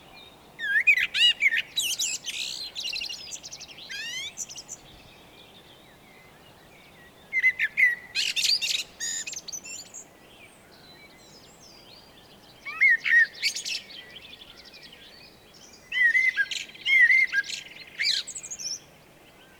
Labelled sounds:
Common Blackbird (Turdus merula)
- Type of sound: song